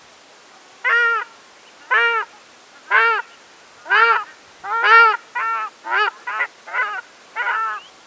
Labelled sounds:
Ruddy Shelduck (Tadorna ferruginea)
- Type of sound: call
- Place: Ikh Tashgay, Dornod, Mongolia
- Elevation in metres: 700
- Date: 2019-07-22 04:30